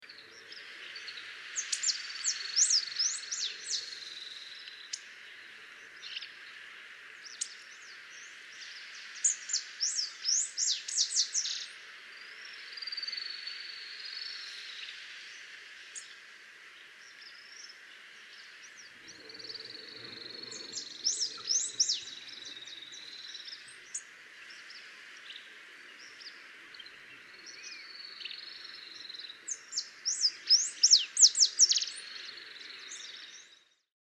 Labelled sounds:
Ringed Warbling Finch (Microspingus torquatus)